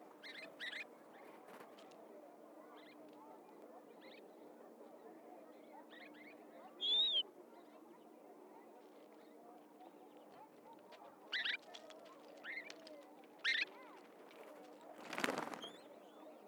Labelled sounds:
African Crimson-winged Finch (Rhodopechys alienus)
- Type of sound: call
- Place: Oukaimeden, Al Haouz, Marrakech-Tensift-Al Haouz, Morocco
- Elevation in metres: 2600
- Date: 2016-04-08 14:00
- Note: ME66. Eremophila bilopha 0:07 Gaps between calls cut. Recorded a flock of 10 birds feeding nuts on ground near the ski resort